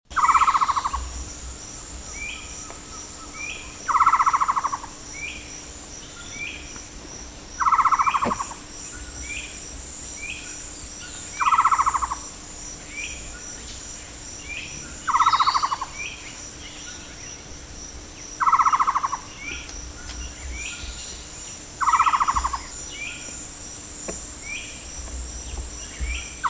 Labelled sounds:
Thrush-like Antpitta (Myrmothera campanisona)
- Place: PNN Chiribiquete, cunaré- Amú, Colombia
- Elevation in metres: 350
- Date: 2001-01-02